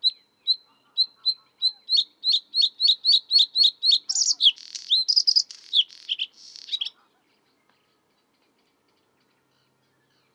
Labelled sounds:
Bluethroat (Luscinia svecica)
- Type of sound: song